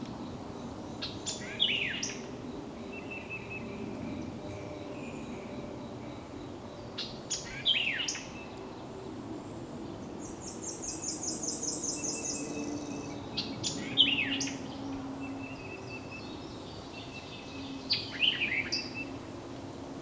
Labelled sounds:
White-eyed Vireo (Vireo griseus)
- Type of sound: song
- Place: Belleplain State Forest, NJ, United States
- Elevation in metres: 10
- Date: 2014-06-03 07:00